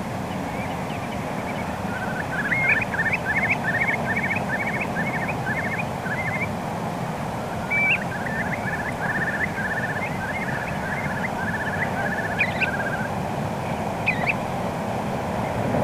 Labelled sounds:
Common Ringed Plover (Charadrius hiaticula)
- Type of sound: nocturnal flight call